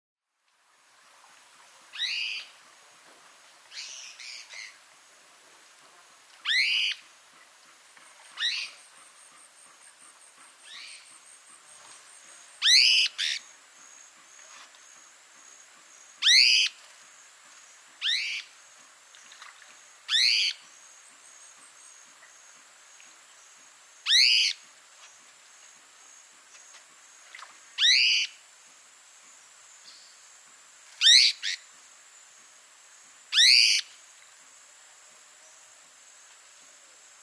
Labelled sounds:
Lesser Kiskadee (Philohydor lictor)